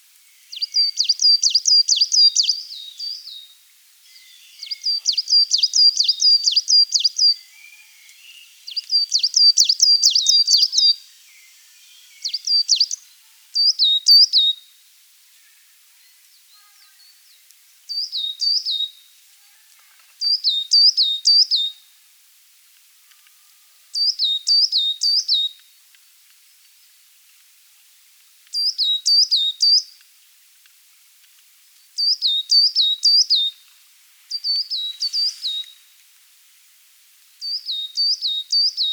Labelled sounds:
Coal Tit (Periparus ater)
- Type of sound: song
- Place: Xonrupt-Longemer, Vosges, Grand Est, France
- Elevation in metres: 1100
- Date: 2017-01-22 12:00